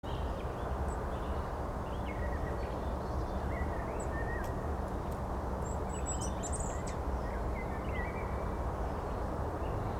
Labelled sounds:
Goldcrest (Regulus regulus)
- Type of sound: call
- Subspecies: regulus
- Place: Cheboksary, gorod Cheboksary, Chuvashia, Russian Federation
- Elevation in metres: 180
- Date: 2020-04-20 16:30